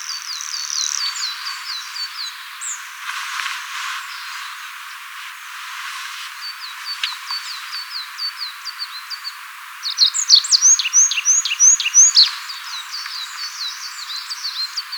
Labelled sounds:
Olive-backed Pipit (Anthus hodgsoni)
- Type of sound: song